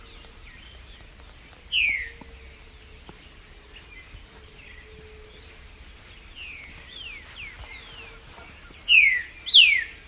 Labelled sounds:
Green-winged Saltator (Saltator similis)
- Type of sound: song